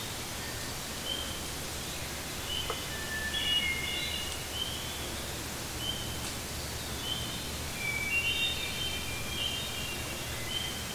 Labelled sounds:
Hermit Thrush (Catharus guttatus)